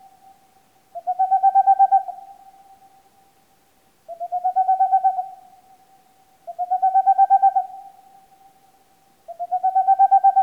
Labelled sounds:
Boreal Owl (Aegolius funereus)
- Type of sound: song